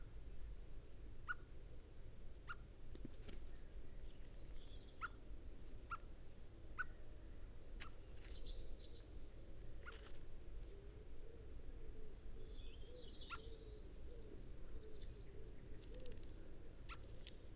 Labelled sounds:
Common Blackbird (Turdus merula)
- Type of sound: call
- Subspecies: merula
- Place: Ryedale District (near Helperthorpe), North Yorkshire, England, United Kingdom
- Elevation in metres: 80
- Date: 2022-09-24 06:31